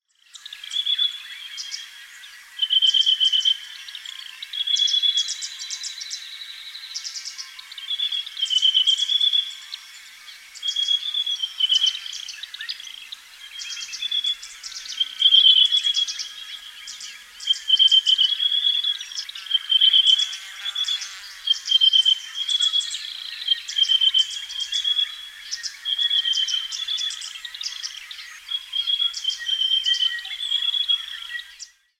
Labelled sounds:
Yellow-throated Miner (Manorina flavigula)
- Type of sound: song
- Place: Bowra Station, near Cunnamulla, Queensland, Australia
- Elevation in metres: 200
- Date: 2015-10-14 07:30